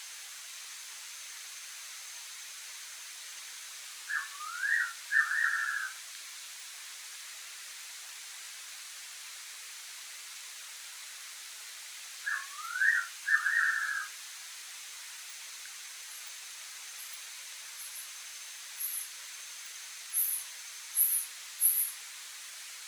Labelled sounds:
Fiery-necked Nightjar (Caprimulgus pectoralis)